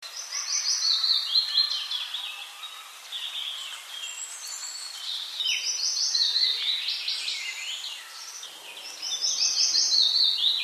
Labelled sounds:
Willow Warbler (Phylloscopus trochilus)
- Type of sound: song
- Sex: male
- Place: Königstuhl Heidelberg, Germany
- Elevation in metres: 550
- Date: 2018-05-11 08:26